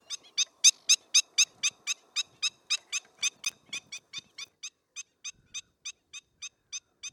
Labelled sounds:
Black-winged Stilt (Himantopus himantopus)
- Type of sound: alarm call, call
- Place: Bages, Aude, Occitanie, France
- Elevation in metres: 0
- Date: 2020-07-21 19:00